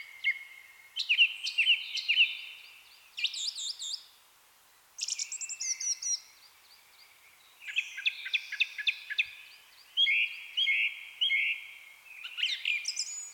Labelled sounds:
Song Thrush (Turdus philomelos)
- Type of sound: song